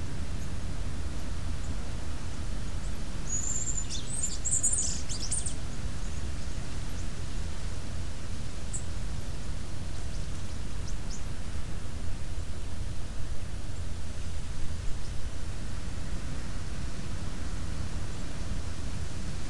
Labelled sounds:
Dusky Grasswren (Amytornis purnelli)